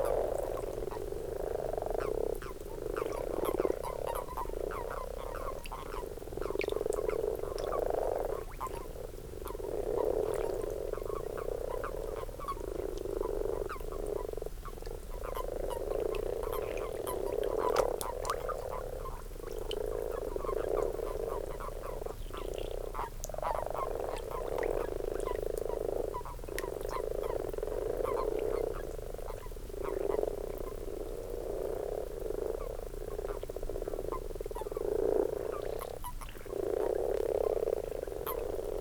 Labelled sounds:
Common Frog (Rana temporaria)
- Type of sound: advertisement call